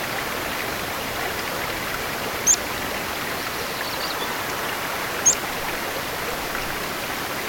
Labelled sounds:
Meadow Pipit (Anthus pratensis)
- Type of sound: call
- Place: Estaca de Bares, A Coruña, Galicia, Spain
- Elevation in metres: 30
- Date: 2020-10-12 18:30
- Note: Área cubierta de helechos, con claros dispersos